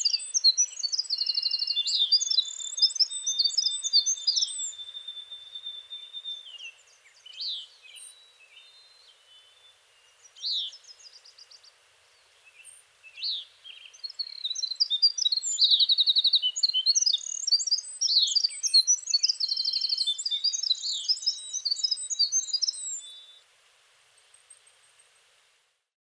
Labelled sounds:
Winter Wren (Troglodytes hiemalis)
- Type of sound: song